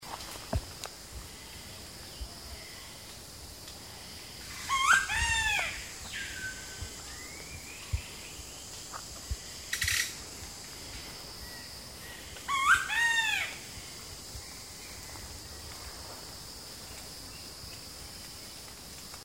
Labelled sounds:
Scaly-breasted Woodpecker (Celeus grammicus)
- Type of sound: call
- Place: Yasuni NP at Parakeet Lick, Orellana, Ecuador
- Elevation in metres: 250
- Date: 2010-02-15 15:30
- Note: two vocalizations in response to playback from the same bird as in XC95630. Seen on ridgetop in hilly terra firme forest